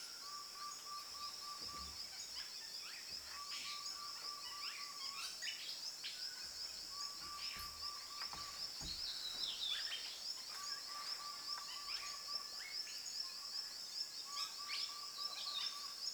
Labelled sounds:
White-spotted Flufftail (Sarothrura pulchra)
- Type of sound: call, song
- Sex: male
- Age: adult
- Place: Lobeke National Park, Petite savanna, Cameroon
- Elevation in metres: 420
- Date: 2019-03-13 09:30
- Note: Same male as XC530216, but five minutes later